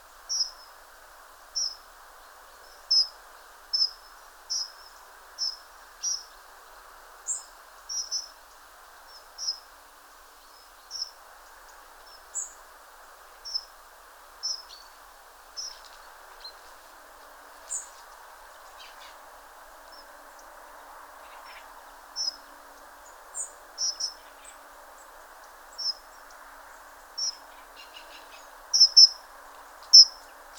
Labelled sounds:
Dunnock (Prunella modularis)
- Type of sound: call
- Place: Notre-Dame-des-Landes, Loire-Atlantique, Pays de la Loire, France
- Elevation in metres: 60
- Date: 2016-11-03 09:30